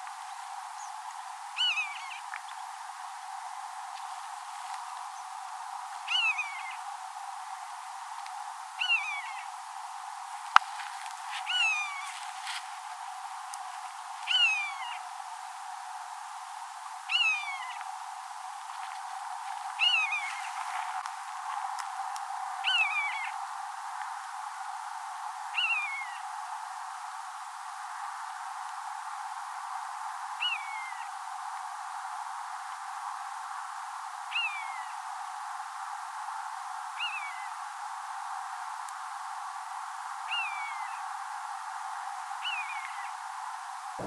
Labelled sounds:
Common Buzzard (Buteo buteo)
- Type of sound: flight call